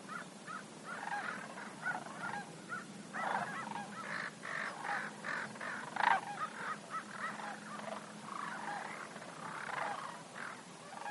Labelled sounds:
Sandhill Crane (Antigone canadensis)
- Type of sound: call